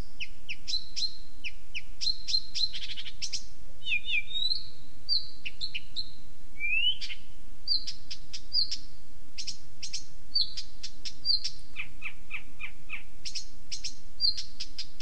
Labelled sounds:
Blyth's Reed Warbler (Acrocephalus dumetorum)
- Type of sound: song